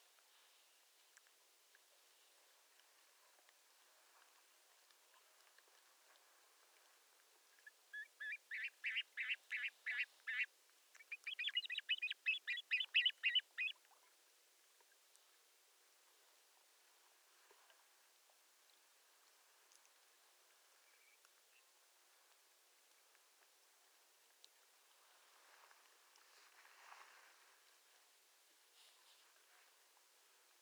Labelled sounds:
Western Grebe (Aechmophorus occidentalis)